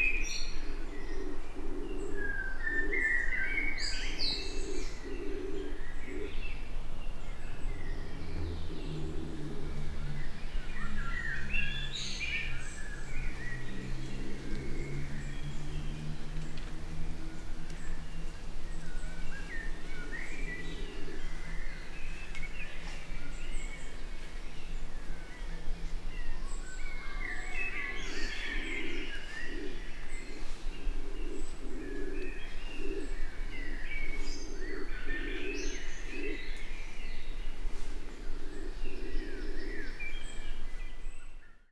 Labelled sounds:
Bolle's Pigeon (Columba bollii)
- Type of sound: call